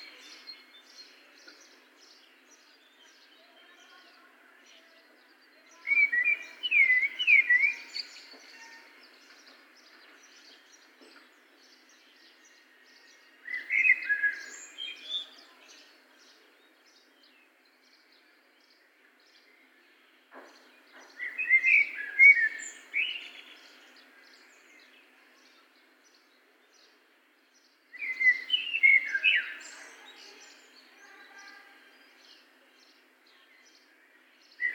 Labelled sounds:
Common Blackbird (Turdus merula)
- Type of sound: song